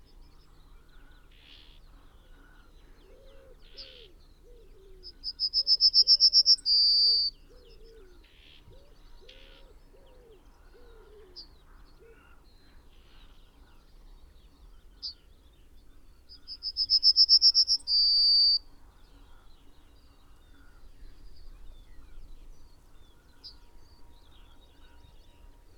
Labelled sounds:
Yellowhammer (Emberiza citrinella)
- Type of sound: song